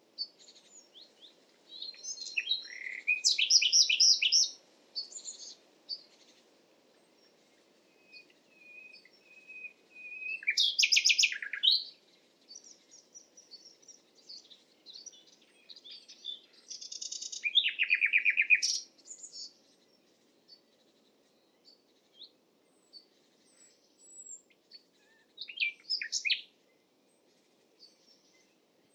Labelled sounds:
Common Nightingale (Luscinia megarhynchos)
- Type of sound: song